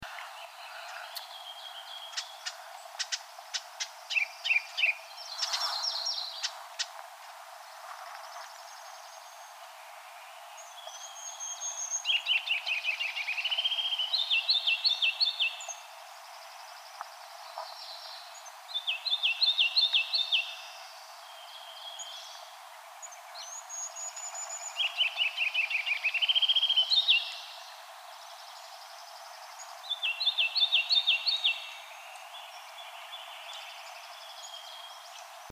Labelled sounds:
Ruby-crowned Kinglet (Corthylio calendula)
- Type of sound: song
- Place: Grand Teton National Park (near Moose), Teton, Wyoming, United States
- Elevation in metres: 2000
- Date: 2013-05-16 09:30